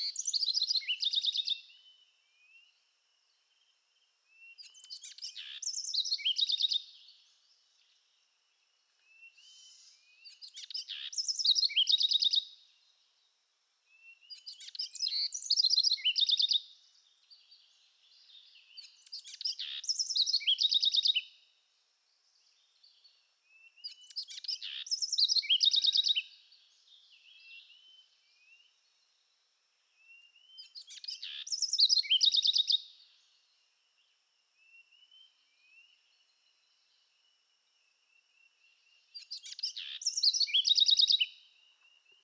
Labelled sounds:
House Wren (Troglodytes aedon)
- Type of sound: song